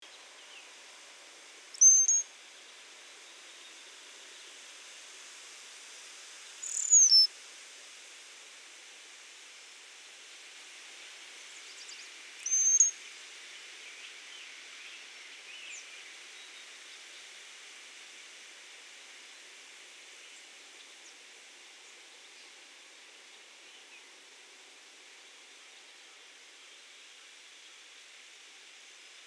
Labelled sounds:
Brown-headed Cowbird (Molothrus ater)
- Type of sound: song
- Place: Grey Cloud Dunes SNA, Washington, Minnesota, United States
- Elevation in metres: 220
- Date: 2013-05-25 8:43
- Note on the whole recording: Quite windy and overcast. Singing from top of dead tree in scrub habitat